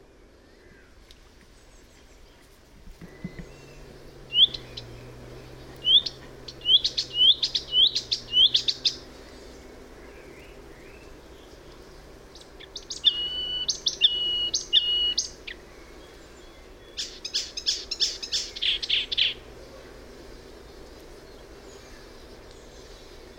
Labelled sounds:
Icterine Warbler (Hippolais icterina)
- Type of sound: song